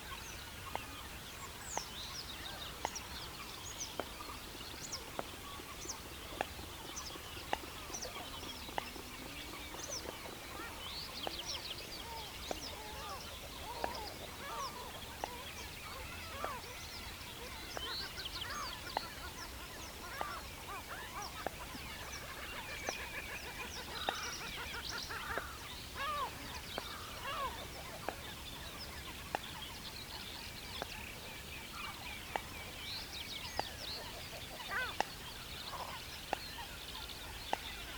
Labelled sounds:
Eurasian Coot (Fulica atra)